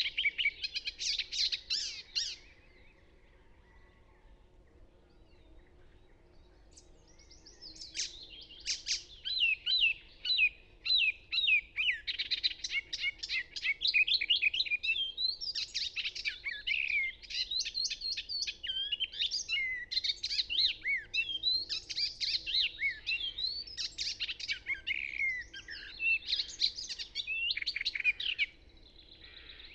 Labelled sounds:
Icterine Warbler (Hippolais icterina)